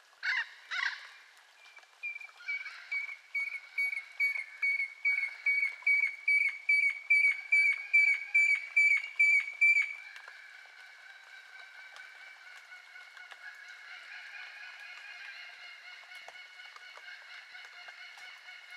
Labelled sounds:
Eared Quetzal (Euptilotis neoxenus)
- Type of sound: song